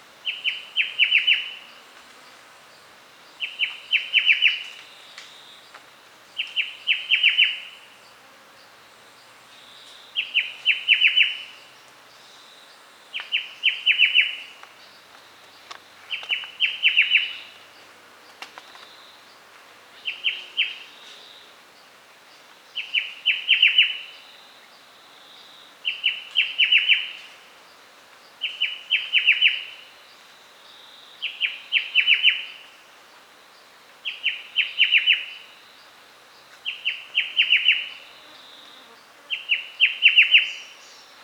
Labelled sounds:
Blyth's Shrike-babbler (Pteruthius aeralatus)
- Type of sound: song